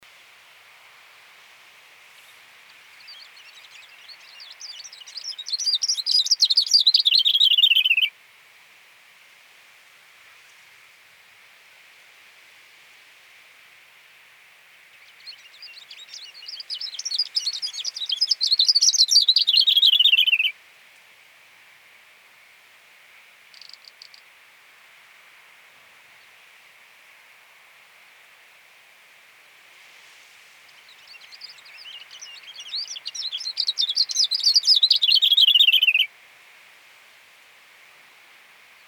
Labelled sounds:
Cape Grassbird (Sphenoeacus afer)
- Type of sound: song
- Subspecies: afer
- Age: adult
- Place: Cape of Good Hope NP, Western Cape, South Africa
- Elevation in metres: 120
- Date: 2019-10-18 08:37